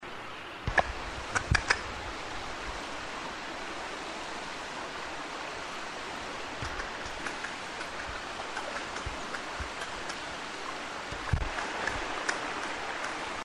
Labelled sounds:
Oilbird (Steatornis caripensis)
- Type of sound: call
- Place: Gocta, near Chachapoyas, Amazonas, Peru
- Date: 2006-05-28 19:30
- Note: Feeding on moths along the river